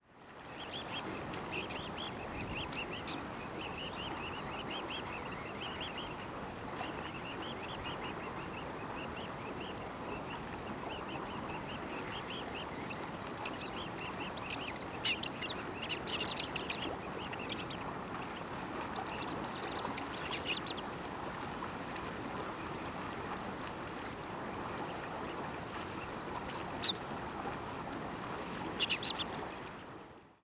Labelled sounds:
Red Phalarope (Phalaropus fulicarius)
- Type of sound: call, flight call, chatting, excitement call, social call
- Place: La Pointe Beach (near Capbreton), Landes, Nouvelle-Aquitaine, France
- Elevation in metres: 10
- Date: 2021-01-02 11:33